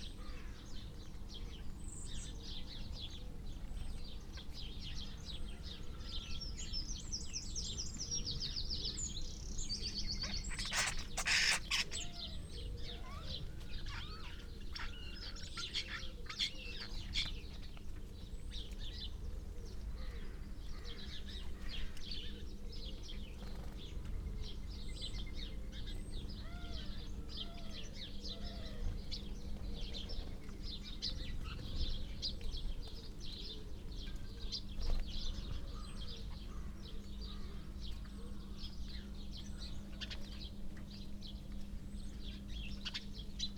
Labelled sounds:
Common Starling (Sturnus vulgaris)